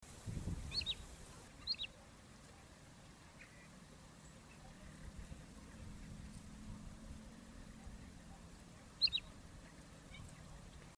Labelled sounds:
Wood Sandpiper (Tringa glareola)
- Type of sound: call
- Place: Salreu, Estarreja, Aveiro, Portugal
- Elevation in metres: 10
- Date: 2017-07-30 19:09